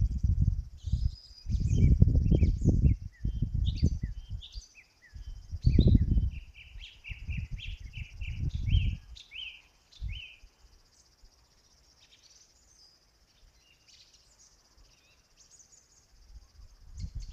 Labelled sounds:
Song Thrush (Turdus philomelos)
- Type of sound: song